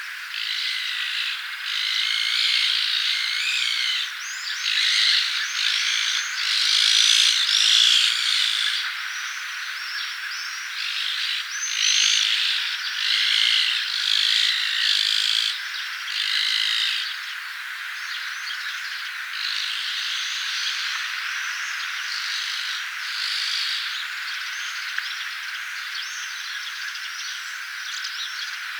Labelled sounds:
Iberian Magpie (Cyanopica cooki)
- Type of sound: alarm call
- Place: Alvor, Portimão, Faro, Portugal
- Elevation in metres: 10
- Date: 2019-06-28 07:00
- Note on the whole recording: alarm calls given by a group of birds because of a cat